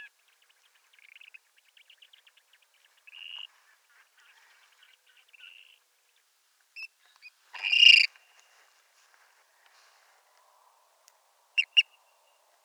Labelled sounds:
Clark's Grebe (Aechmophorus clarkii)
- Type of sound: call